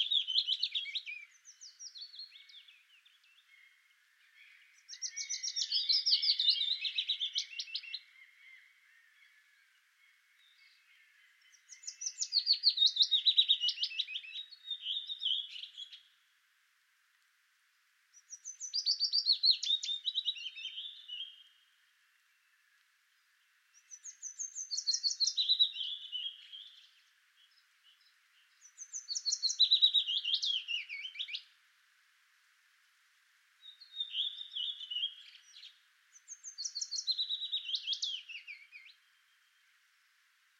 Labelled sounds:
Willow Warbler (Phylloscopus trochilus)
- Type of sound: song